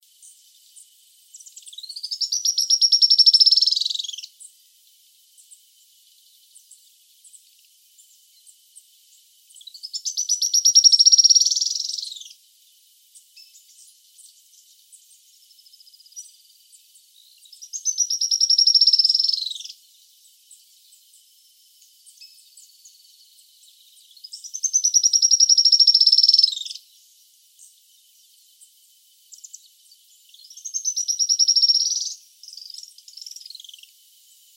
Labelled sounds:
Bolivian Spinetail (Cranioleuca henricae)
- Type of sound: call, song
- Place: Along road down to the Río Khatu; near Inquisivi, La Paz, Bolivia
- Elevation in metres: 2300
- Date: 2015-05-11 08:30